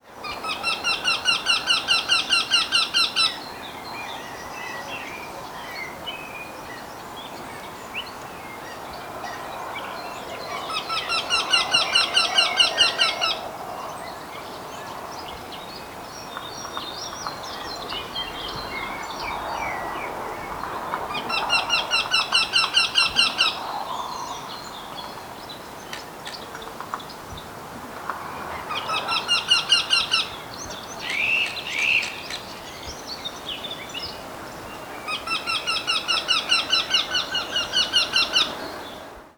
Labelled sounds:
Eurasian Wryneck (Jynx torquilla)
- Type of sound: call, song
- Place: Ribeira da Assêca - Ponte São Domingos, Tavira, Faro, Portugal
- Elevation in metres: 10
- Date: 2022-03-31 11:00